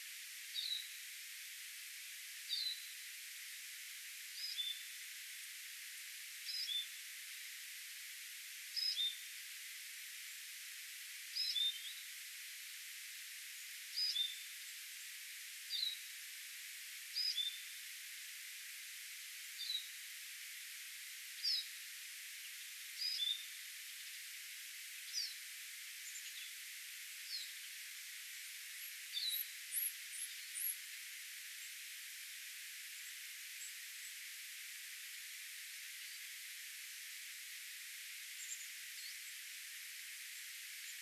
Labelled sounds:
Eurasian Siskin (Spinus spinus)
- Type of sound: call